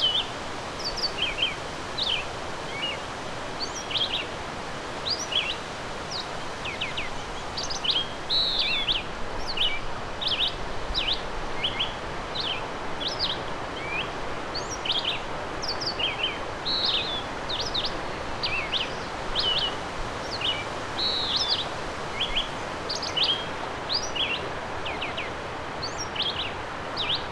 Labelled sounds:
Red-eyed Vireo (Vireo olivaceus)
- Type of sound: song